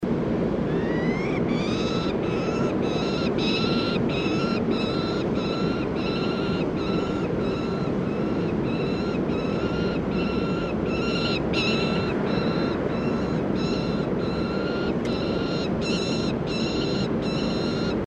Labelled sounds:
Peregrine Falcon (Falco peregrinus)
- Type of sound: call
- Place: Tower Pier (near City of London), Greater London, England, United Kingdom
- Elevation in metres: 0
- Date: 2015-07-03 07:00